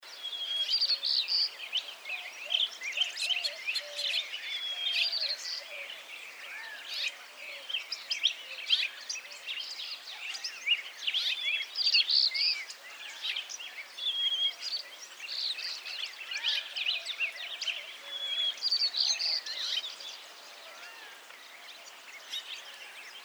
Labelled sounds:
White-crowned Sparrow (Zonotrichia leucophrys)
- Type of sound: song
- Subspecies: oriantha
- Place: Portal, Arizona, United States
- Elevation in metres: 1400
- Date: 2009-05-08 05:34
- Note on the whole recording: song of migrant; 2nd cut of this bird